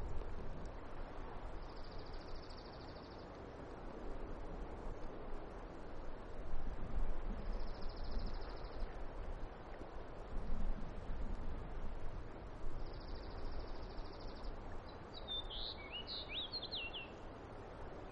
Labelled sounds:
Red Fox Sparrow (Passerella iliaca)
- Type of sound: song